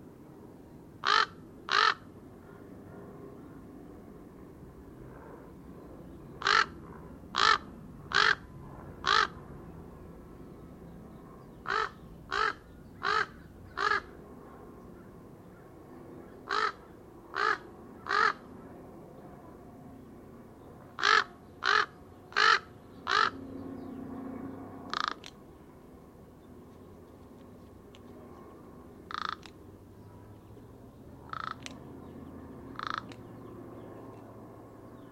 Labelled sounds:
Northern Raven (Corvus corax)
- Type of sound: call